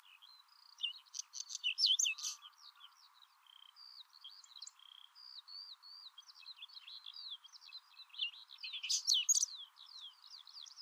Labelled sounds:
Whinchat (Saxicola rubetra)
- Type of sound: song
- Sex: male
- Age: adult
- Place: Dahme-Spreewald (near Bestensee), Brandenburg, Germany
- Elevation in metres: 40
- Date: 2023-04-27 06:12